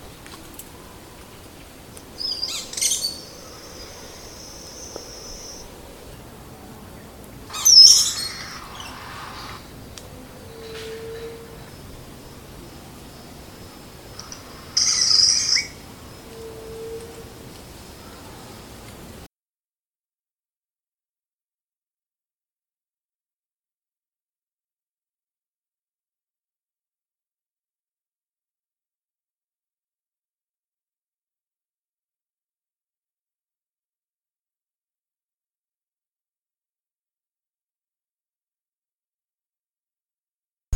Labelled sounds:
Crested Becard (Pachyramphus validus)
- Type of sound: call